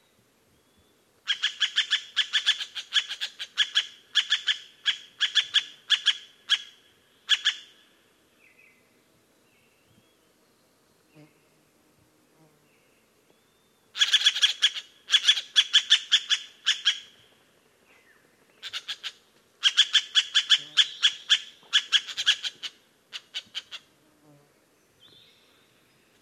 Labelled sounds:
White-tailed Jay (Cyanocorax mystacalis)
- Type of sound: call
- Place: Quebrada Frejolillo - Piura, Peru
- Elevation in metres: 500
- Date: 2015-07-05 08:30